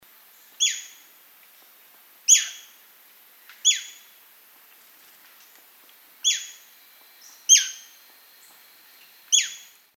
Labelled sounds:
Russet-winged Spadebill (Platyrinchus leucoryphus)
- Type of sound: call
- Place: Boraceia Biological Station, SP state, Brazil
- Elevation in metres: 825
- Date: 2000-04-06 08:56
- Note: Montane forest. Natural calls by two birds